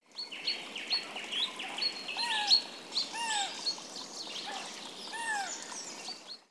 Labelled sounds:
Eurasian Jay (Garrulus glandarius)
- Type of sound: call
- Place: Sainte-Colombe-sur-Guette, Aude, Occitanie, France
- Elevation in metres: 1200
- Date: 2021-02-28 07:20